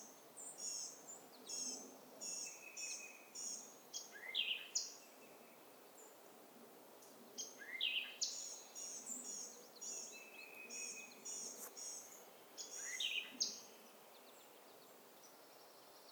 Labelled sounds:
White-eyed Vireo (Vireo griseus)
- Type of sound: song